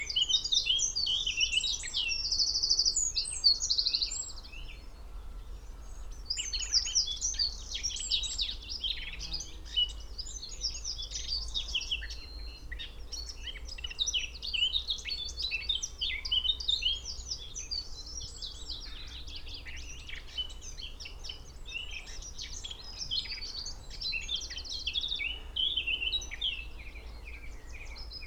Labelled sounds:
Eurasian Blackcap (Sylvia atricapilla)
- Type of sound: song
- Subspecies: atricapilla
- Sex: male
- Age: adult
- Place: Ryedale District (near West Lutton), North Yorkshire, England, United Kingdom
- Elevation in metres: 100
- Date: 2022-05-17 06:40
- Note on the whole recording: Blackcap song ... xlr SASS on tripod to Zoom H5 ... time edited unattended extended recording ... background noise ... including the mating call of reversing farm machinery ... and to add to the pantheon of sound ... peacocks